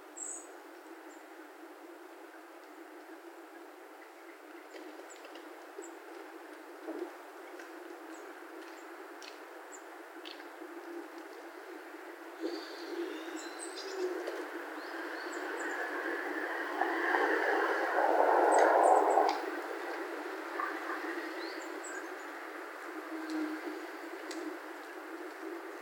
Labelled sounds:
Common Blackbird (Turdus merula)
- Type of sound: call